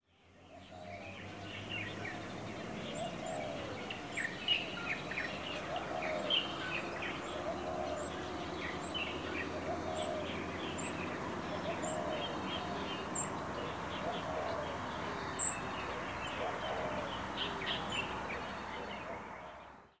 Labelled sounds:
Hawfinch (Coccothraustes coccothraustes)
- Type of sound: call, flight call
- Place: Sheshan National Forest Park, Shanghai, China
- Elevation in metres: 30
- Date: 2024-02-09 06:56